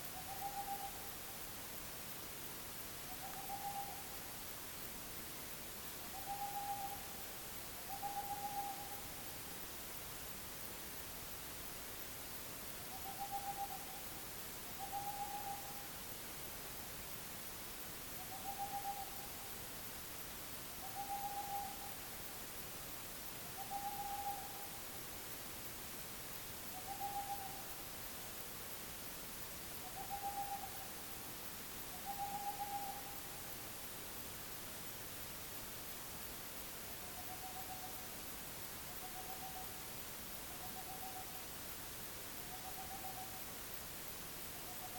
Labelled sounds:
Boreal Owl (Aegolius funereus)